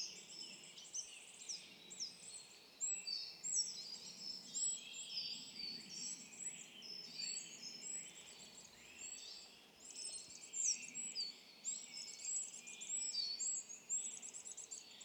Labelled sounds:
Common Chaffinch (Fringilla coelebs)
- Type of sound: song